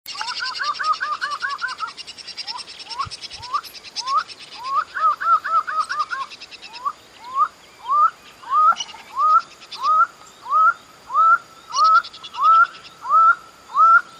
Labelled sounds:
Laughing Falcon (Herpetotheres cachinnans)
- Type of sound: song
- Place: Cristalina, Goiás, Brazil
- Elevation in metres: 1200
- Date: 2018-10-17 7:55